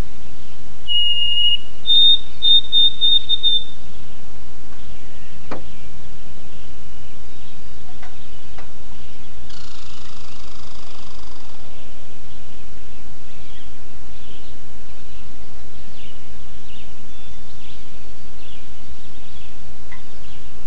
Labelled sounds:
White-throated Sparrow (Zonotrichia albicollis)